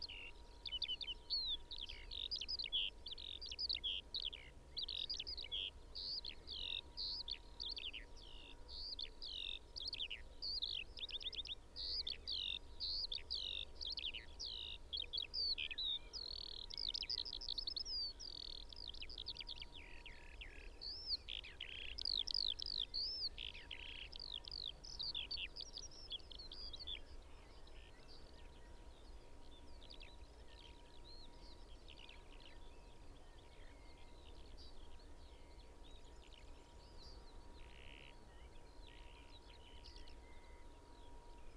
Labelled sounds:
Eurasian Skylark (Alauda arvensis)
- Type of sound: song